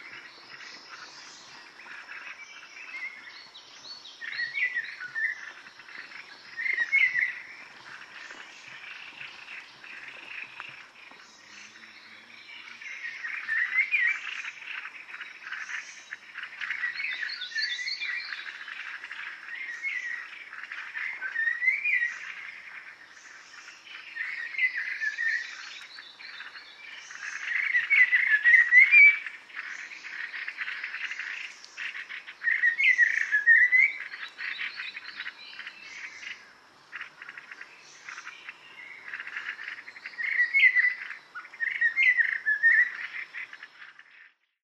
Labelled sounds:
Chorister Robin-Chat (Cossypha dichroa)
- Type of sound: song